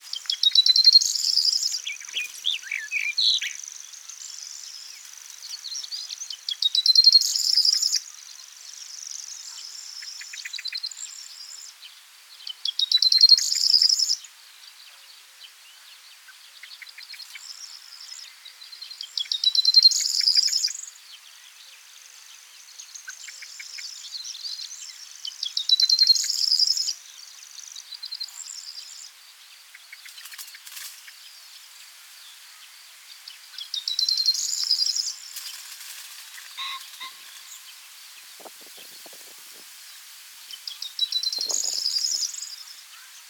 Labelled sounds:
Corn Bunting (Emberiza calandra)
- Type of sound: song
- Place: Zawada, gmina Turawa, Opolskie, Poland
- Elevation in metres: 160
- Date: 2023-06-08 20:31